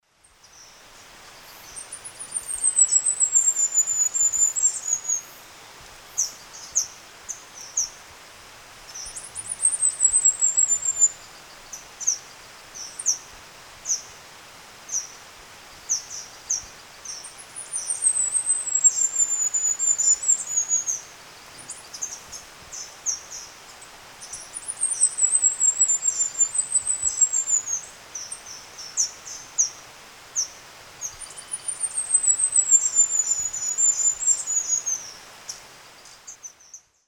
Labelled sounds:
Golden-eyed Flowerpiercer (Diglossa glauca)
- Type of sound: call, song
- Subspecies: tyrianthina
- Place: Napo: Narupa, Ecuador
- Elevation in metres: 1200